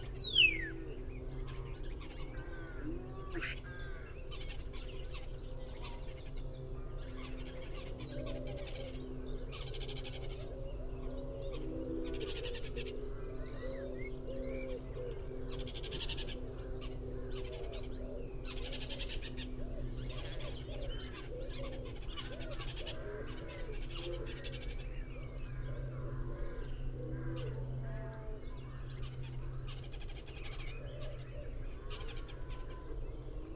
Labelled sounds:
Common Starling (Sturnus vulgaris)